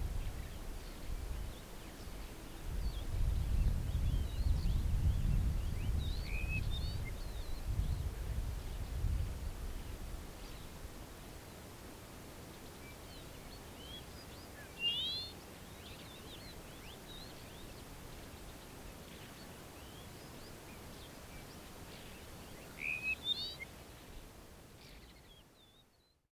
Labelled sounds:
Dupont's Lark (Chersophilus duponti)
- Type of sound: song